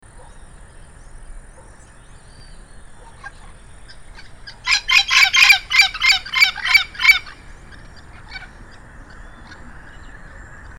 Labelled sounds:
Orange-winged Amazon (Amazona amazonica)
- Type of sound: call
- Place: Botanical Gardens, Georgetown, Demerara-Mahaica, Guyana
- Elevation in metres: 0
- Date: 2022-06-04 07:08